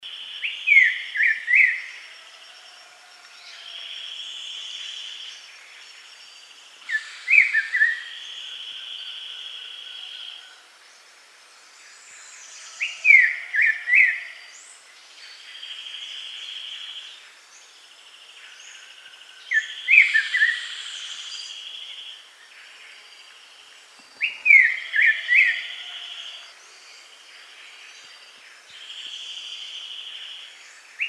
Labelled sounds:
Black-throated Grosbeak (Saltator fuliginosus)
- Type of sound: song
- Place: Usina Frei Caneca, Jaqueira, Pernambuco, Brazil
- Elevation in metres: 540
- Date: 2003-09-30 5:42